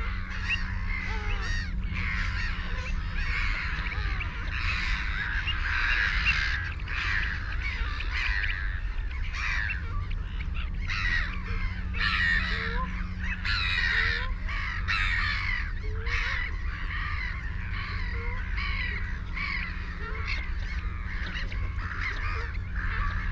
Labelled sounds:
Black-headed Gull (Chroicocephalus ridibundus)
- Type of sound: call